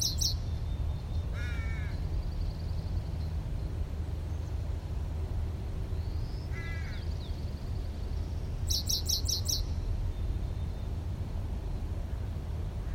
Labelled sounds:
Spotted Towhee (Pipilo maculatus)
- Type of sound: song